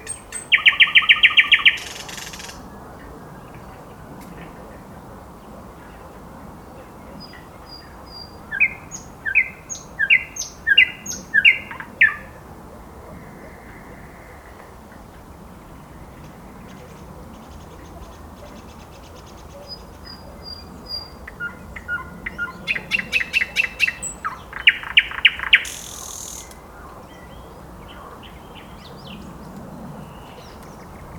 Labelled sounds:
Thrush Nightingale (Luscinia luscinia)
- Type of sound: song